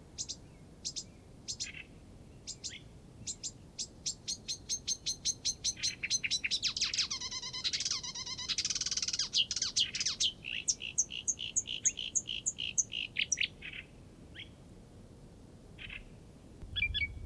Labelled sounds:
Marsh Warbler (Acrocephalus palustris)
- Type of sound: song